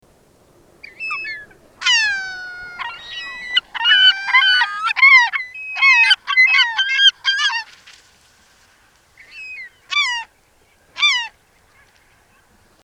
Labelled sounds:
Glaucous Gull (Larus hyperboreus)
- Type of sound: call
- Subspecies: barrovianus
- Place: Kougarok Road junction with Council Road, Nome Census Area, Alaska, United States
- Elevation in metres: 0
- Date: 2013-05-23 13:00
- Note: natural vocalizations; long call from a pair of adults that were part of a small flock of this species on a gravel beach (with the sea entirely frozen)